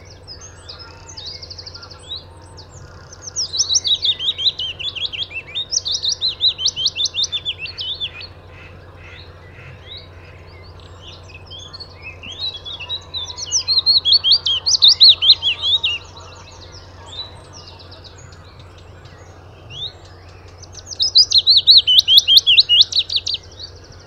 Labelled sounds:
Willow Warbler (Phylloscopus trochilus)
- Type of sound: song